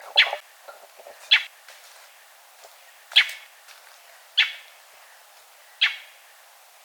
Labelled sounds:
Yellow-throated Leaflove (Atimastillas flavicollis)
- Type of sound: call
- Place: Bouna, Savanes, Ivory Coast
- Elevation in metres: 200
- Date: 2018-01-26 07:00
- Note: same bird as in XC403259 (originally a mystery recording), see the forum discussion under that recording regarding ID of this call (ID not 100%)